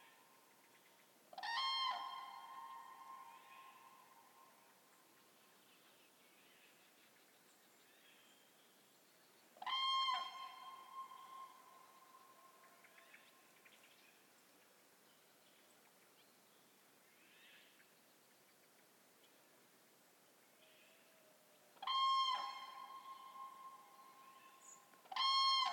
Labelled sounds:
Common Crane (Grus grus)
- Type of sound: duet